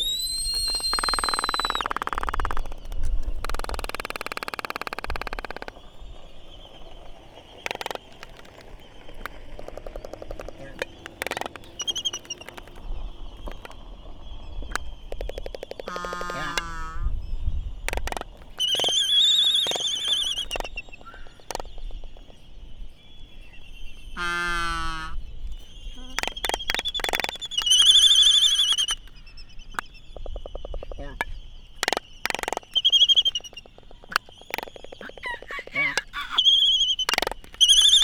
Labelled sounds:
Laysan Albatross (Phoebastria immutabilis)
- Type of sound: call